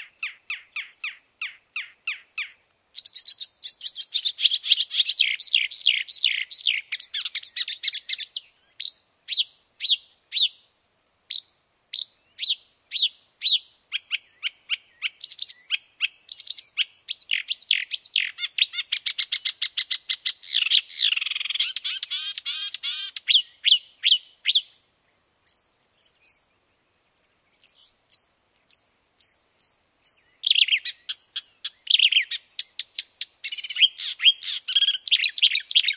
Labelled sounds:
Marsh Warbler (Acrocephalus palustris)